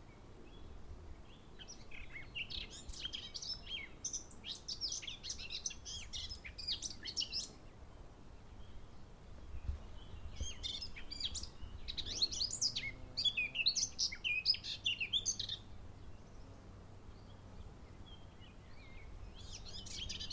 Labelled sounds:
Eurasian Blackcap (Sylvia atricapilla)
- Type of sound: song